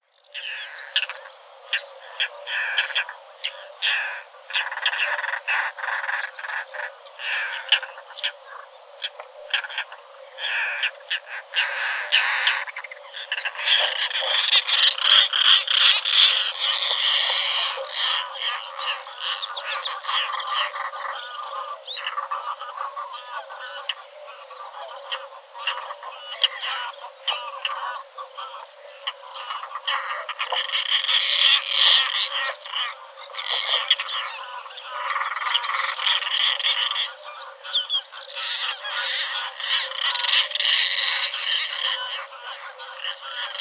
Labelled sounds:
European Roller (Coracias garrulus)
- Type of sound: call
- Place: Solt, Kalocsai, Bacs-Kiskun, Hungary
- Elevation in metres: 90
- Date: 2013-05-07 15:39